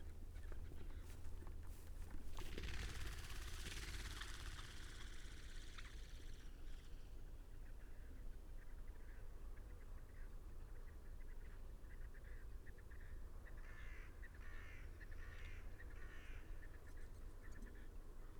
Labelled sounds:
Red-legged Partridge (Alectoris rufa)
- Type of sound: call, wing beats
- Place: Ryedale District (near Helperthorpe), North Yorkshire, England, United Kingdom
- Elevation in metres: 120
- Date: 2020-09-15 06:31